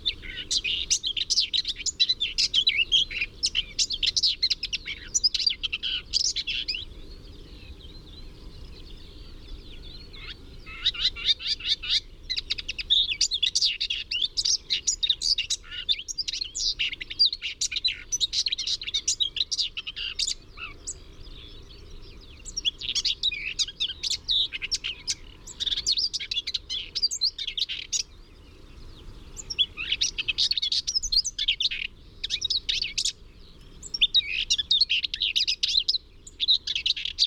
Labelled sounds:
Common Whitethroat (Curruca communis)
- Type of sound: song